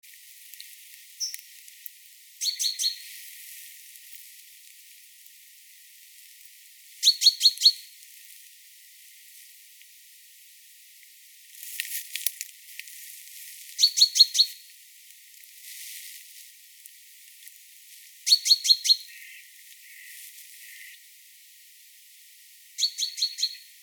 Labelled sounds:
Great Tit (Parus major)
- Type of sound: call, imitation
- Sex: male
- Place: Cheboksary, gorod Cheboksary, Chuvashia, Russian Federation
- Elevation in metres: 150
- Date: 2014-03-27 09:30